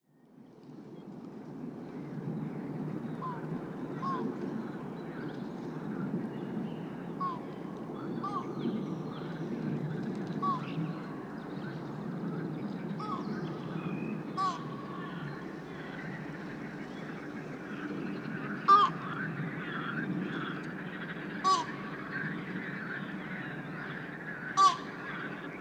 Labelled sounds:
Eurasian Bittern (Botaurus stellaris)
- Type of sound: flight call
- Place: Steyregg (near Linz), Linz, Upper Austria, Austria
- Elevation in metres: 240
- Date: 2022-04-24 20:30
- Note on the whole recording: two birds flying around the area calling at dusk Green Frog Pelophylax sp. Tree Frog Hyla arborea Dodotronic Hi-Sound Stereo + Zoom H6